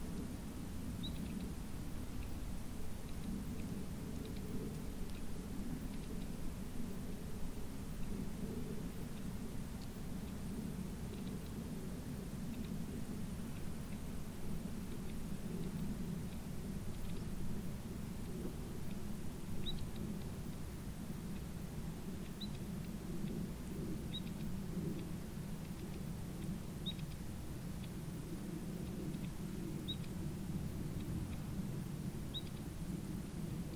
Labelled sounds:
Bluethroat (Luscinia svecica)
- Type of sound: call
- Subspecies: cyanecula
- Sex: male
- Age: adult
- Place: Szabadszállás, Kunszentmiklós District, Bács-Kiskun, Hungary
- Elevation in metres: 90
- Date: 2015-08-01 18:55
- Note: No modification. One adult male and at least two juveniles were calling in a grassy strip between arable fields